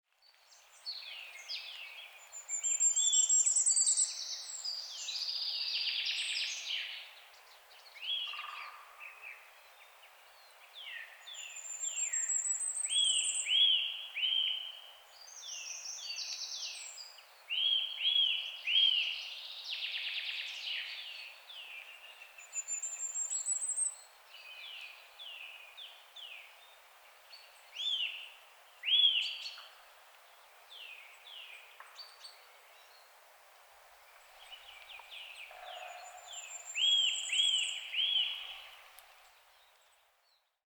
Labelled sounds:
Common Firecrest (Regulus ignicapilla)
- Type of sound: song
- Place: Gmina Iłowo-Osada (near Iłowo-Osada), Działdowo County, Warmian-Masurian Voivodeship, Poland
- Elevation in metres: 150
- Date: 2014-04-06 08:30